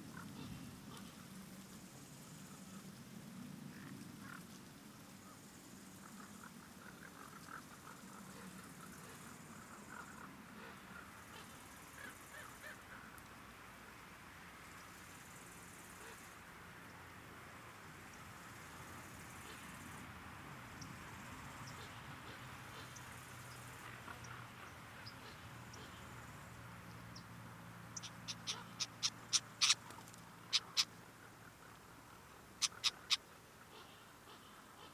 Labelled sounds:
Red-backed Shrike (Lanius collurio)